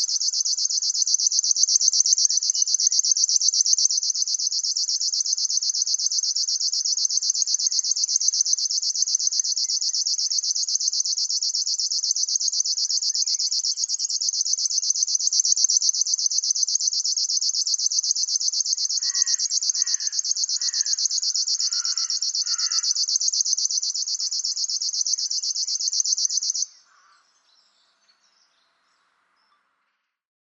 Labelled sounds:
River Warbler (Locustella fluviatilis)
- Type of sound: song